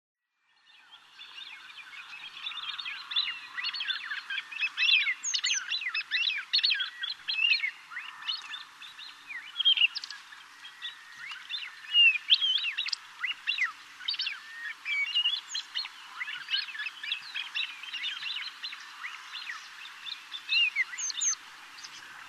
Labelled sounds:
Grey-winged Francolin (Scleroptila afra)
- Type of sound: call
- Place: Sani Pass road, Kwazulu-Natal, South Africa
- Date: 2014-10-28 15:00